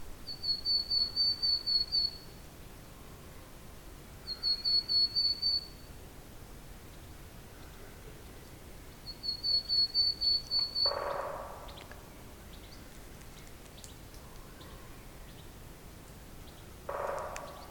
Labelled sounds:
Willow Tit (Poecile montanus)
- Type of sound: song
- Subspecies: borealis
- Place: Mogyoróska, Gönc District, Borsod-Abaúj-Zemplén, Hungary
- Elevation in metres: 500
- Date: 2022-03-15 08:15